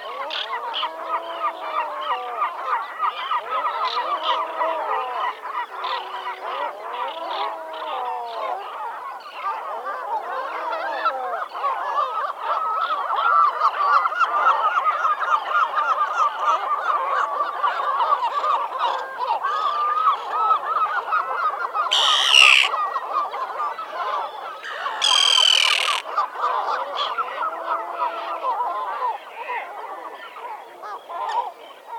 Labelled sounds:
Vega Gull (Larus vegae)
- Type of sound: call